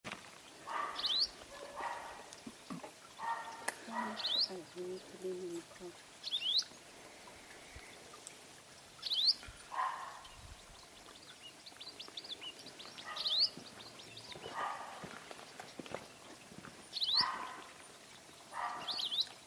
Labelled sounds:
Protea Canary (Crithagra leucoptera)
- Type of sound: call
- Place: Humansdorp, Western District, Eastern Cape, South Africa
- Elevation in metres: 160
- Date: 2015-05-02 14:30